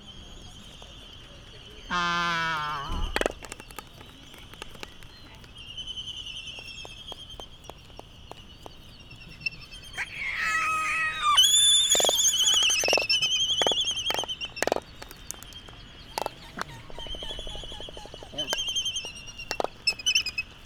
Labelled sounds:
Laysan Albatross (Phoebastria immutabilis)
- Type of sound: call